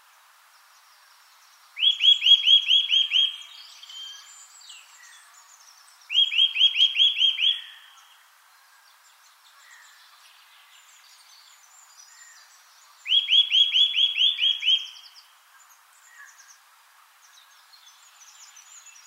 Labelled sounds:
Eurasian Nuthatch (Sitta europaea)
- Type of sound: song